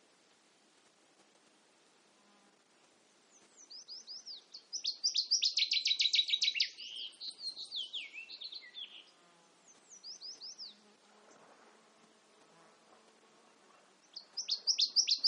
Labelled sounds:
Northern Waterthrush (Parkesia noveboracensis)
- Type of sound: song